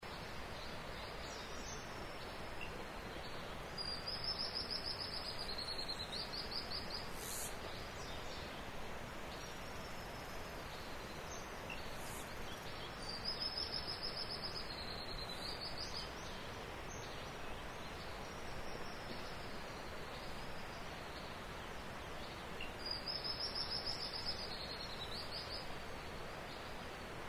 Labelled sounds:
White-browed Spinetail (Hellmayrea gularis)
- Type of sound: song, down song
- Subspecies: gularis
- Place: Hotel Termales del Ruiz, Colombia
- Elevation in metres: 3400
- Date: 2013-05-15 06:00